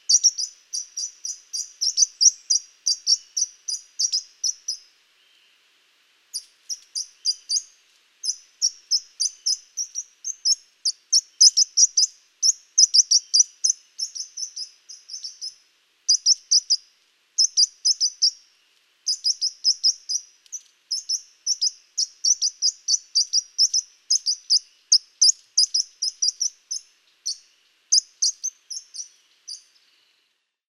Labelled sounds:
Thorn-tailed Rayadito (Aphrastura spinicauda)
- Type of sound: call